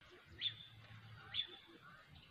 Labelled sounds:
Lesser Honeyguide (Indicator minor)
- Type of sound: song
- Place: Oldonyosambu, Arusha, Tanzania
- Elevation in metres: 1800
- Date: 2020-10-18 9:26